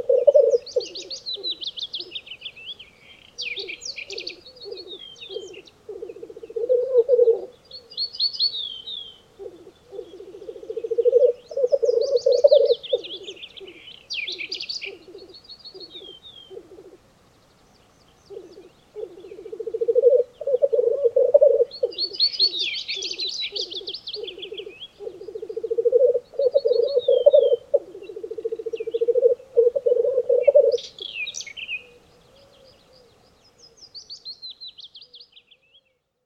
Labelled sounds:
Black Grouse (Lyrurus tetrix)
- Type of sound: song